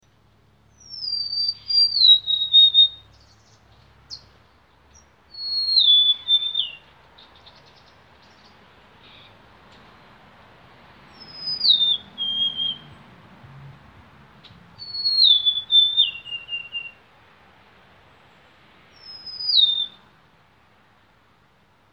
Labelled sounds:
Golden-crowned Sparrow (Zonotrichia atricapilla)
- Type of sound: song
- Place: Saanichton, British Columbia, Canada
- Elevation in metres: 60
- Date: 2019-10-05 10:00